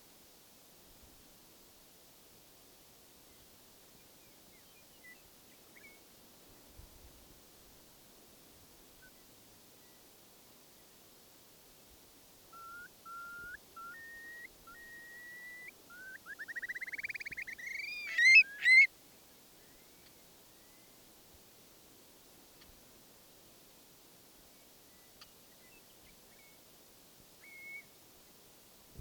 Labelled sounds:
Long-billed Curlew (Numenius americanus)